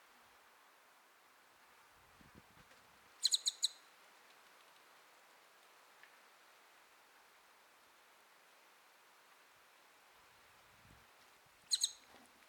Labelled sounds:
Scimitar-billed Woodcreeper (Drymornis bridgesii)